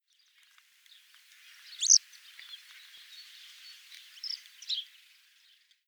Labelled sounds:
Western Yellow Wagtail (Motacilla flava)
- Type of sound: flight call
- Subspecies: cinereocapilla
- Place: Schiermonnikoog, Schiermonnikoog, Friesland, Netherlands
- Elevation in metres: 0
- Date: 2017-05-05 13:00
- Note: Flushed to get it calling. In flock with thunbergi, flavissima, flava and alba